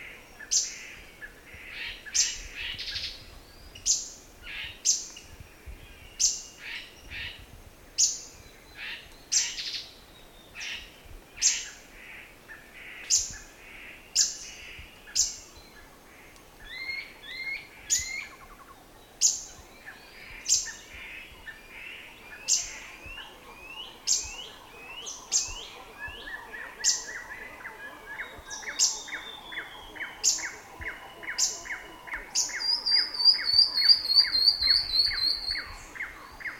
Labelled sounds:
Short-billed Leaftosser (Sclerurus rufigularis)